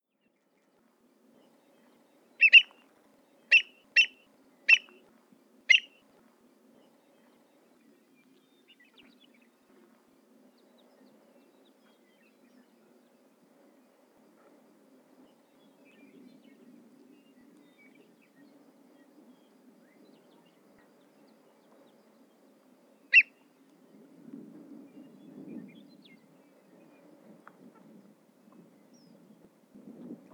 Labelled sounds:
American Avocet (Recurvirostra americana)
- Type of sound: alarm call, call
- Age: adult
- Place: Santa Margarita, San Luis Obispo County, California, United States
- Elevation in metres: 600
- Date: 2020-05-03 11:58
- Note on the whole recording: Calling from waterway along road. Loud Klee calls in alarm. Eight birds in this area (4 pairs). (Sennheiser ME66 shotgun mic, Marantz PMD 661)